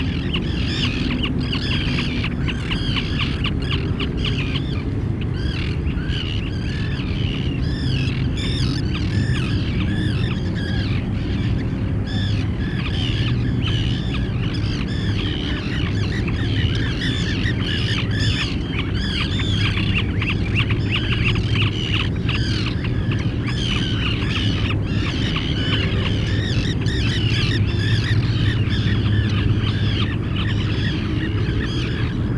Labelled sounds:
Semipalmated Plover (Charadrius semipalmatus)
- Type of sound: call
- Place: Chatham, Barnstable County, Massachusetts, United States
- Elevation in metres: 0
- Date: 2001-08-08
- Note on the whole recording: Semipalmated plover calls.. not filtered ... parabolic ... downloaded in mono with a break ... very noisy background